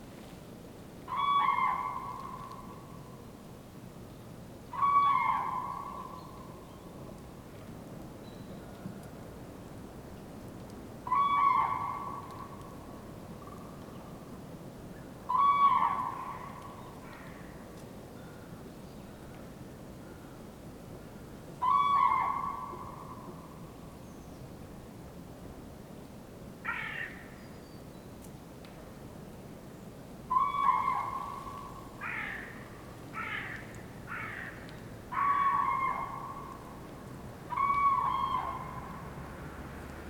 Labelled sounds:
Common Crane (Grus grus)
- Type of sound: song
- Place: Berlin, Berlin, Germany
- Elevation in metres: 30
- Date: 2020-03-26 10:30